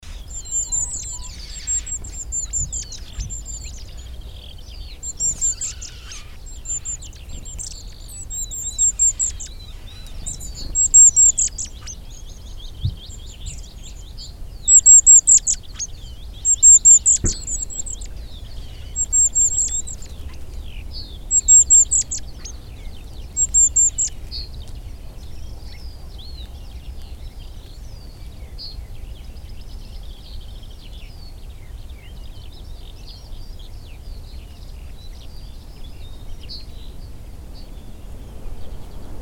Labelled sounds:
Long-tailed Tit (Aegithalos caudatus)
- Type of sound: begging call, call, flight call
- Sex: female, male
- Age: juvenile
- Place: Ryedale District (near Helperthorpe), North Yorkshire, England, United Kingdom
- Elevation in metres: 80
- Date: 2012-05-21 06:45
- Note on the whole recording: Long-tailed tit nest soundscape ... parabolic ... adult birds coming to and fro feeding nestlings ... very windy